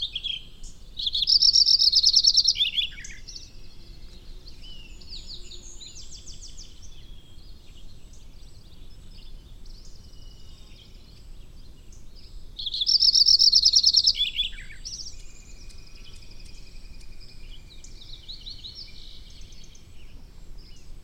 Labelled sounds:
Lincoln's Sparrow (Melospiza lincolnii)
- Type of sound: song